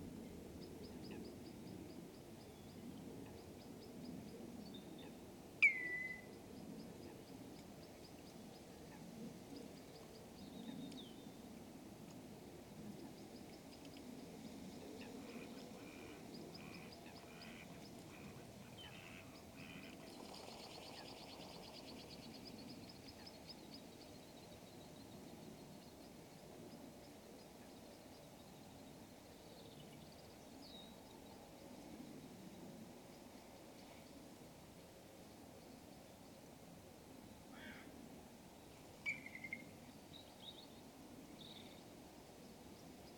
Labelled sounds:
Common Redshank (Tringa totanus)
- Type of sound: call